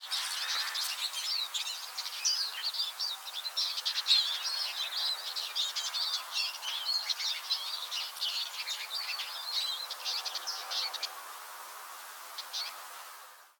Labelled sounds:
Eurasian Siskin (Spinus spinus)
- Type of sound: song, subsong
- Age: adult
- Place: Zeravshon Nature Reserve, Jomboy District, Samarkand Province, Uzbekistan
- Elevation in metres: 750
- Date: 2024-02-15 09:00